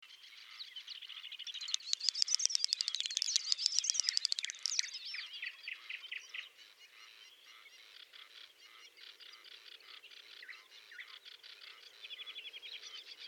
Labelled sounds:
Great Snipe (Gallinago media)
- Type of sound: display
- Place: Suomi, Finland